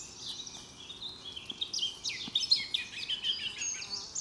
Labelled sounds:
Eurasian Blackcap (Sylvia atricapilla)
- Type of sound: aberrant, song
- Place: Leersum, Utrechtse Heuvelrug, Utrecht, Netherlands
- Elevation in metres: 5
- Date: 2020-06-10 8:37